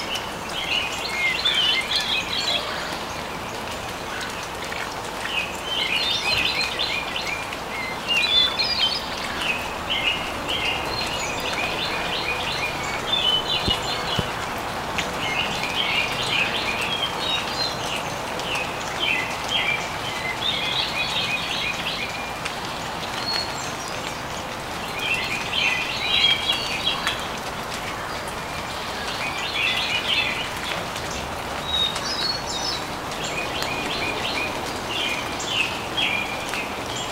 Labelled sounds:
Hermit Thrush (Catharus guttatus)
- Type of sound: song